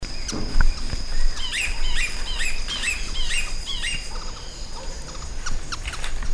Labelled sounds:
Stripe-cheeked Woodpecker (Piculus callopterus)
- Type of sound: call
- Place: Altos de Cerro Azul, Eastern Panama, Panama
- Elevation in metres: 850
- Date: 2009-03-29
- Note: Apparently contact call